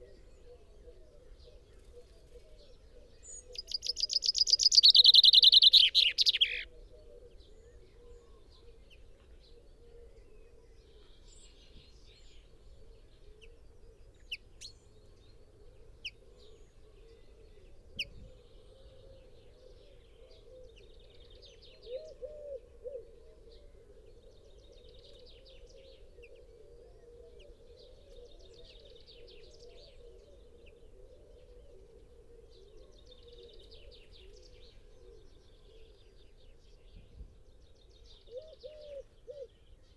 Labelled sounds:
Common Chaffinch (Fringilla coelebs)
- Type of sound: song